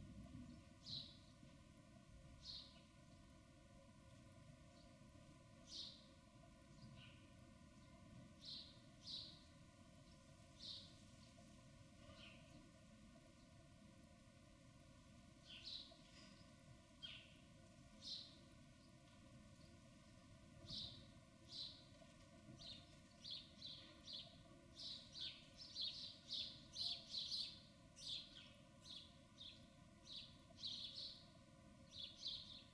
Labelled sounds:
House Sparrow (Passer domesticus)